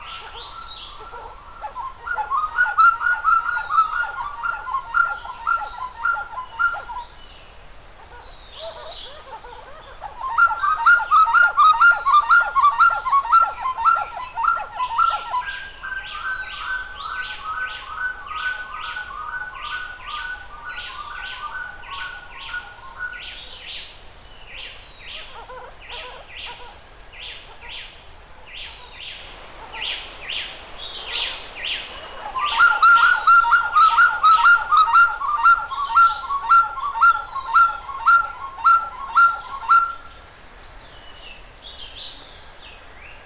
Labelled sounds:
Rufous-fronted Wood Quail (Odontophorus erythrops)
- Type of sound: duet
- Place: Silanche reserve, Pichincha, Ecuador
- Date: 2006-02-25 08:30
- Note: ID certainty 100%. (Archiv. tape 195 side A track 1 seq. A)